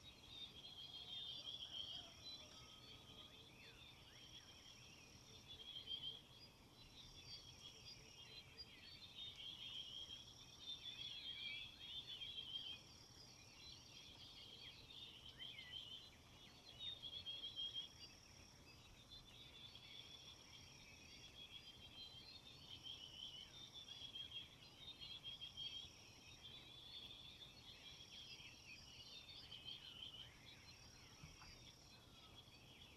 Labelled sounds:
Grey-winged Blackbird (Turdus boulboul)
- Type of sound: song